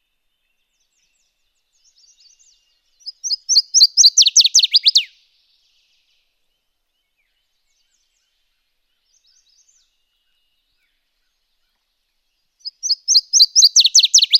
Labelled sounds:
Northern Waterthrush (Parkesia noveboracensis)
- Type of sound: song